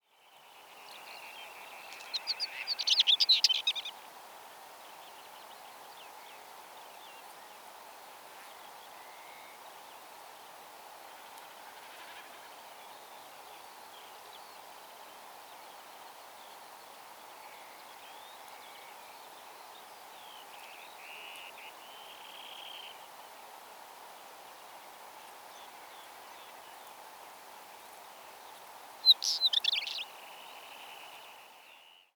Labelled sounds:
Northern Wheatear (Oenanthe oenanthe)
- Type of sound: song
- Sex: male
- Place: Piirumi, Häädemeeste Parish, Pärnu maakond, Estonia
- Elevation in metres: 0
- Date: 2023-05-12 08:30